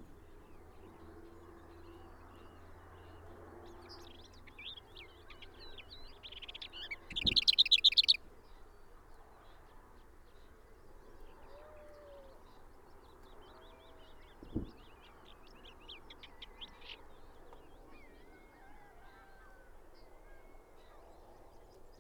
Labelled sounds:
Lesser Whitethroat (Curruca curruca)
- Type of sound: song